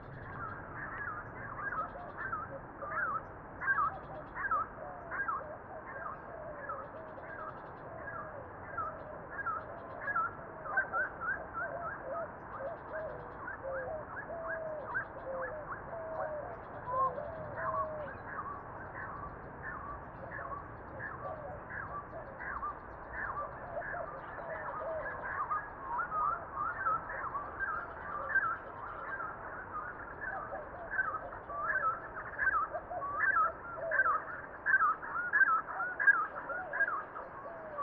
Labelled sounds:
Long-tailed Wood Partridge (Dendrortyx macroura)
- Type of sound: song
- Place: San Augustin Etla, camino al bosque, Mexico
- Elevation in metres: 1900
- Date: 2018-01-17 07:30